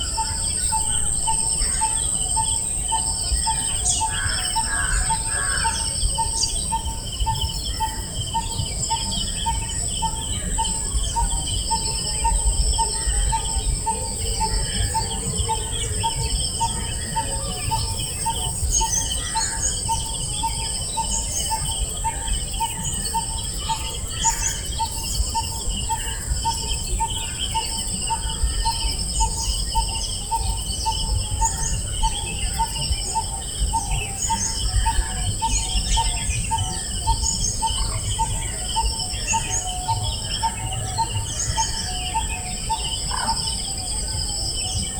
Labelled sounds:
Coppersmith Barbet (Psilopogon haemacephalus)
- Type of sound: call
- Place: IIT Madras, Chennai, Tamil Nadu, India
- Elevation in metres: 10
- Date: 2015-10-22 06:00